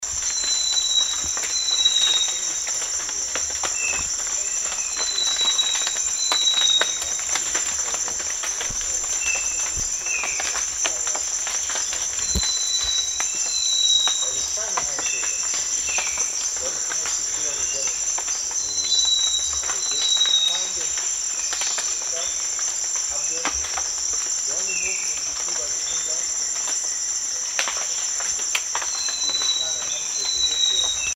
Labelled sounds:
Southern Nightingale-Wren (Microcerculus marginatus)
- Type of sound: song
- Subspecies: luscinia
- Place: Las Esquinas Rainforest Lodge, Puntarenas, Costa Rica
- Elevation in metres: 100
- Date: 2012-07-04
- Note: after some rain plus there was a canopy flock moving about above us which knocked a lot of droplets down on us